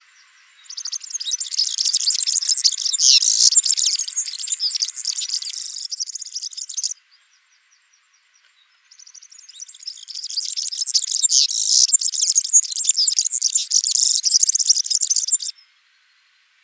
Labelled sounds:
European Serin (Serinus serinus)
- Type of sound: song
- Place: Cala Moresca, Monte Argentario, Grosseto, Italy
- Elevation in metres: 200
- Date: 2011-03-31 07:00